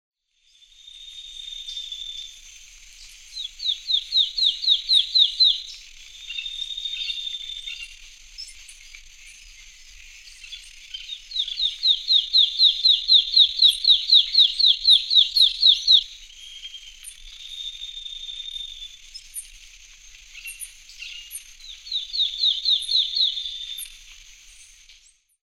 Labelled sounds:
Lemon-chested Greenlet (Hylophilus thoracicus)
- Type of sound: song
- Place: Km 67 area, Bolivar 100 -, Venezuela
- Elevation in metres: 200
- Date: 1994-10-21 06:40